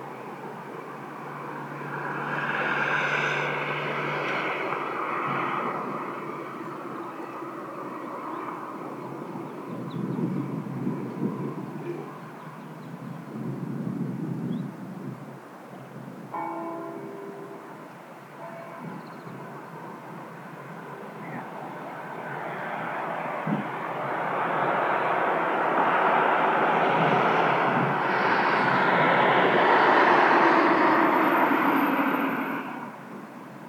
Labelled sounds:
European Greenfinch (Chloris chloris)
- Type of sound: call